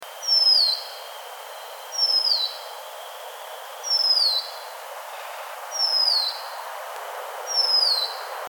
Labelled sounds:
Band-winged Nightjar (Systellura longirostris)
- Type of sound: song
- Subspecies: ruficervix
- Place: Paso de Choroni, Aragua, Venezuela
- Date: 2006-12-26 06:15